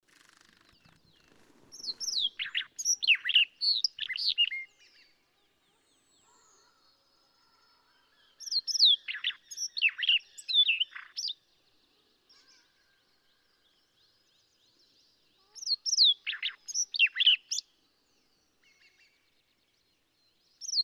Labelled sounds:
Siberian Rubythroat (Calliope calliope)
- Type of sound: song
- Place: Terkhiin Tsagaan Nuur, Mongolia
- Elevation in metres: 2100
- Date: 2013-06-05 08:04